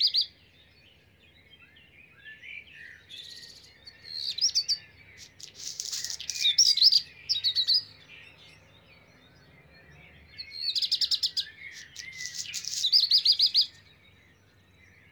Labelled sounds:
Black Redstart (Phoenicurus ochruros)
- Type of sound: song